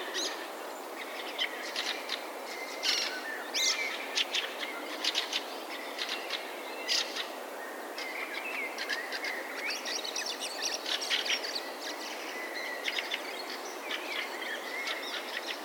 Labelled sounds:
Fieldfare (Turdus pilaris)